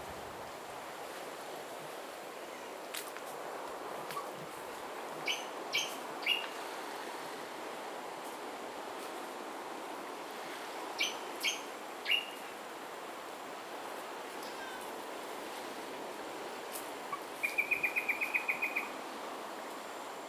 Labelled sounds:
Grey-eared Honeyeater (Lichmera incana)
- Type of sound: song